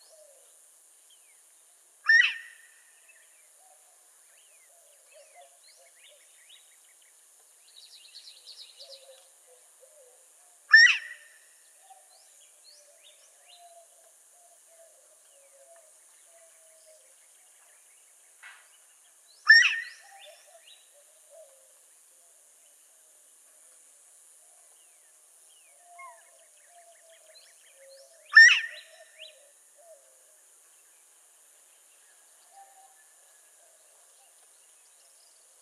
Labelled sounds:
Elegant Quail (Callipepla douglasii)
- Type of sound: song